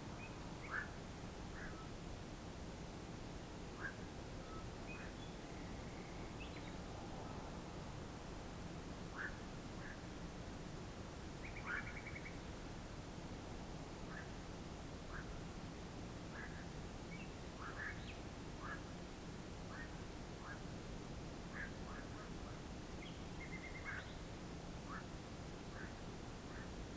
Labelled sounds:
Black-crowned Night Heron (Nycticorax nycticorax)
- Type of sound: nocturnal flight call